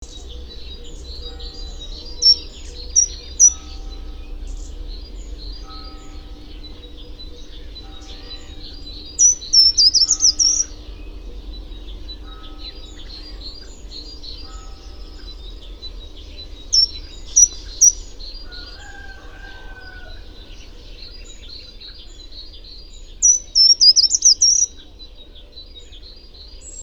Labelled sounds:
Short-toed Treecreeper (Certhia brachydactyla)
- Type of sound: song
- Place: Tierra de Trujillo (near Trujillo), Cáceres, Extremadura, Spain
- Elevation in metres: 550
- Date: 2012-05-28 08:00